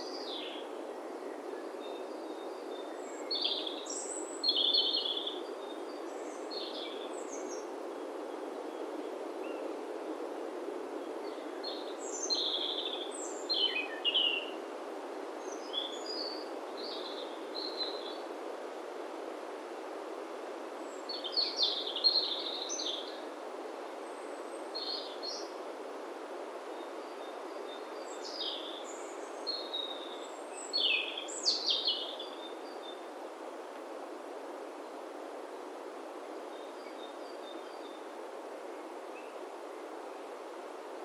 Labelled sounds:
European Robin (Erithacus rubecula)
- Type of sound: song